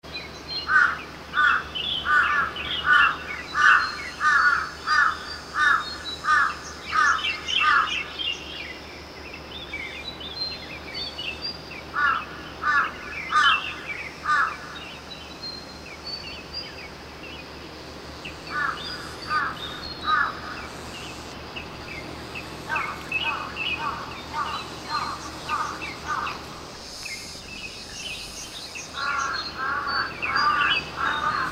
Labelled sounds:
Large-billed Crow (Corvus macrorhynchos)
- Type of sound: call
- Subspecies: colonorum
- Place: Titop Island, Cat Hai District, Hai Phong, Vietnam
- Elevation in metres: 10
- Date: 2013-04-28 06:00
- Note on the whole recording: Several seen around the boat